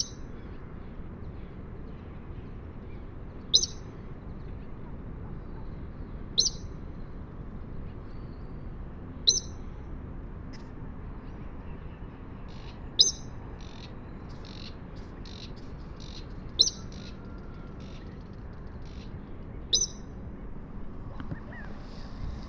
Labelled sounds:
Plumbeous Rail (Pardirallus sanguinolentus)
- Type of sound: call